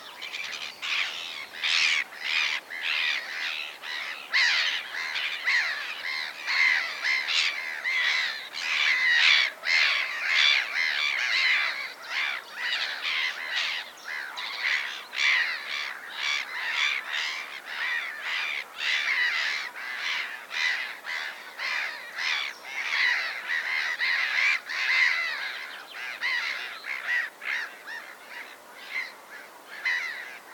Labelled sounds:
Black-headed Gull (Chroicocephalus ridibundus)
- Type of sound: flight call, song
- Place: De Zoom - Kalmthoutse Heide (near Essen), Antwerpen, Vlaanderen, Belgium
- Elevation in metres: 20
- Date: 2020-03-23 00:00